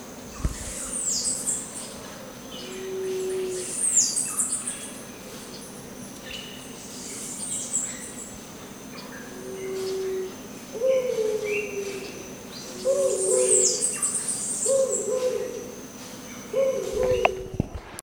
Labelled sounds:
Key West Quail-Dove (Geotrygon chrysia)
- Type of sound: song